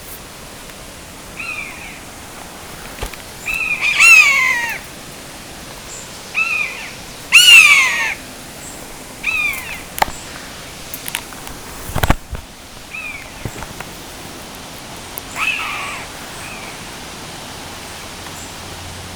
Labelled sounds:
Common Buzzard (Buteo buteo)
- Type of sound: alarm call